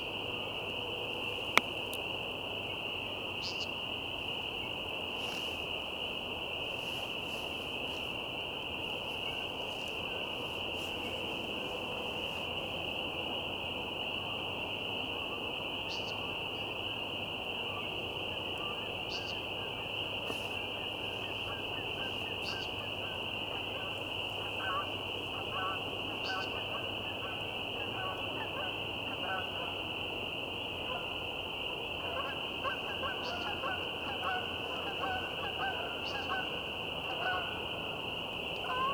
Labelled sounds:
American Woodcock (Scolopax minor)